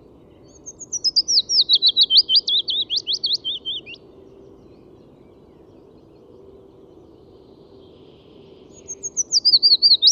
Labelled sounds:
Willow Warbler (Phylloscopus trochilus)
- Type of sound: song